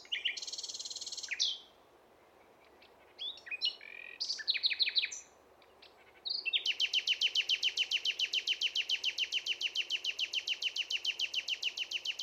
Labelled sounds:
Common Nightingale (Luscinia megarhynchos)
- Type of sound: song